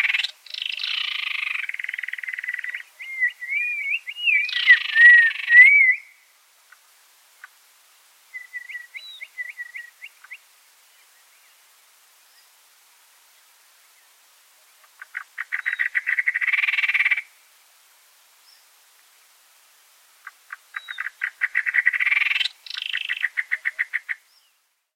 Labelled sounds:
Black-crowned Tchagra (Tchagra senegalus)